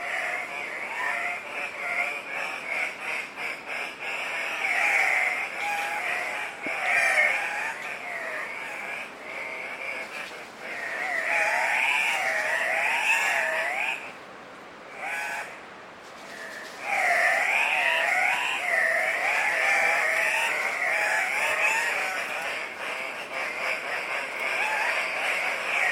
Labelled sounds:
Andean Cock-of-the-rock (Rupicola peruvianus)
- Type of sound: song